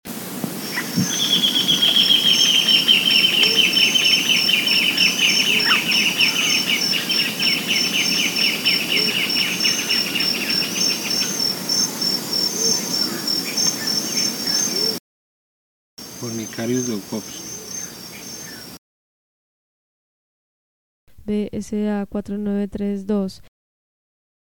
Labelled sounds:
Pale-legged Hornero (Furnarius leucopus)
- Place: SFF Los Colorados, Colombia
- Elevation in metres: 300
- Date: 1996-01-08